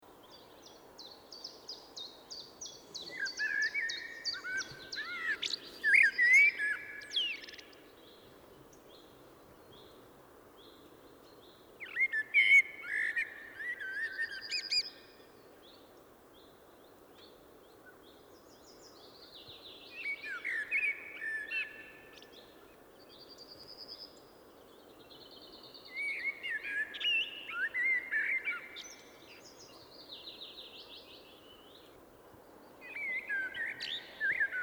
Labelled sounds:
Common Blackbird (Turdus merula)
- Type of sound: song
- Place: Stange, Innlandet, Norway
- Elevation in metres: 150
- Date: 2021-05-27 08:08